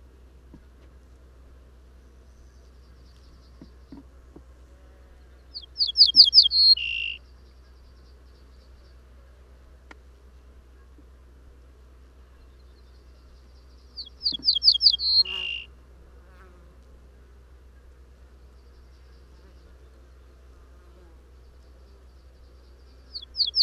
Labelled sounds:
Ortolan Bunting (Emberiza hortulana)
- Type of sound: song